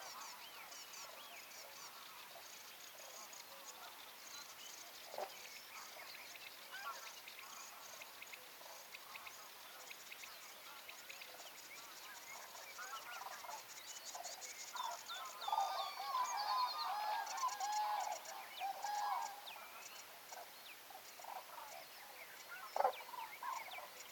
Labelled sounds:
Common Crane (Grus grus)